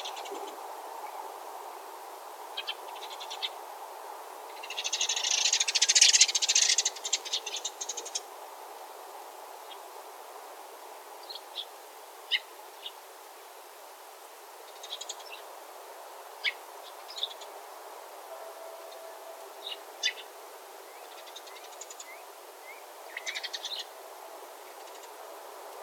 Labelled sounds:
Eurasian Tree Sparrow (Passer montanus)